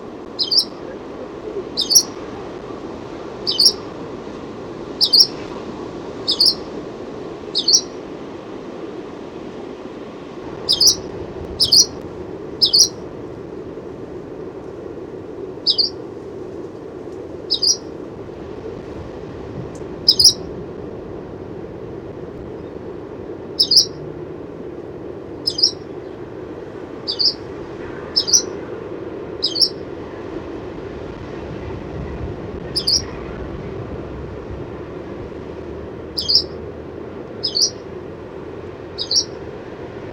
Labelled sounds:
Hume's Leaf Warbler (Phylloscopus humei)
- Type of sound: call